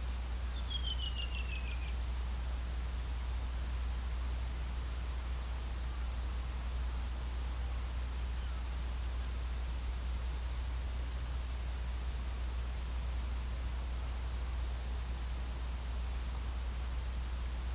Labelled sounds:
Redwing (Turdus iliacus)